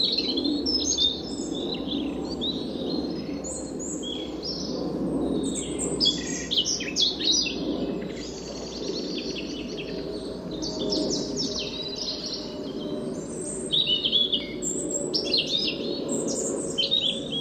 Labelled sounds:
European Robin (Erithacus rubecula)
- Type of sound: song